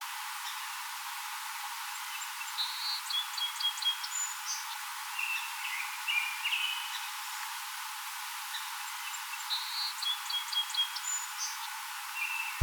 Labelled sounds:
Song Sparrow (Melospiza melodia)
- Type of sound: song
- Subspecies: atlantica
- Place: Oyster Bay, Nassau, New York, United States
- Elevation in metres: 10
- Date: 2013-06-30 17:00